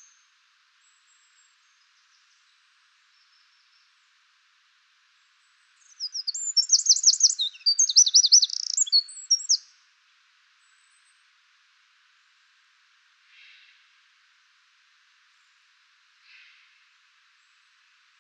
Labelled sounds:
Eurasian Wren (Troglodytes troglodytes)
- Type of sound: song